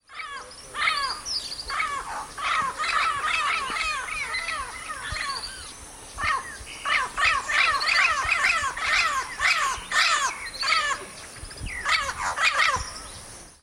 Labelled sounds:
Yellow-crowned Amazon (Amazona ochrocephala)
- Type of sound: song
- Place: Los Llanos, Apure, Venezuela
- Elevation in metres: 90
- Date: 2012-02-02 00:00